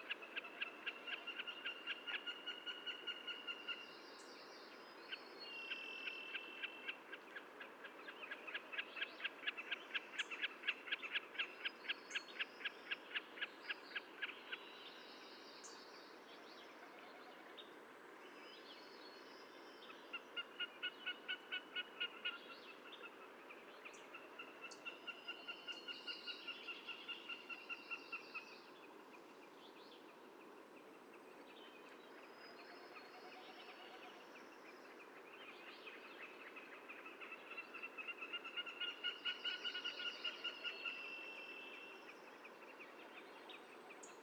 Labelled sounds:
Wilson's Snipe (Gallinago delicata)
- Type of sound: song